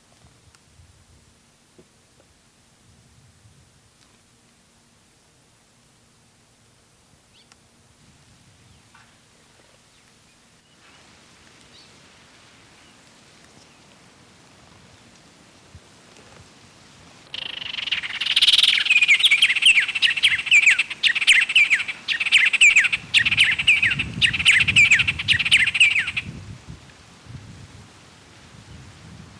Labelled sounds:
White-rumped Tanager (Cypsnagra hirundinacea)
- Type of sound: duet